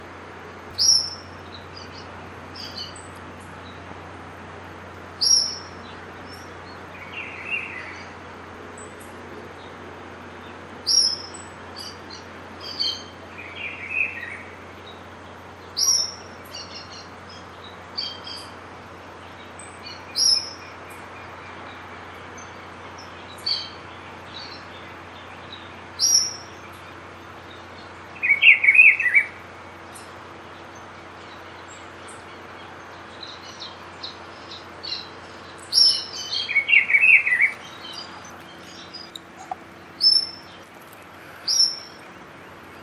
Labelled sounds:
Yellow-olive Flatbill (Tolmomyias sulphurescens)
- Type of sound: call, song
- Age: adult
- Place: Setor Samambaia, mata seca, perto da UFG-Agronomia, Goiânia-Goiás, Brazil
- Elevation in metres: 750
- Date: 2021-08-24 6:47